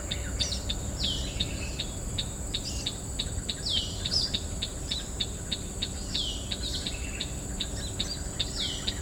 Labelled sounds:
Slaty-breasted Rail (Lewinia striata)
- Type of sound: call
- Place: Singapore Kranji Marshes, Singapore
- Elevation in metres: 0
- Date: 2020-06-05 10:00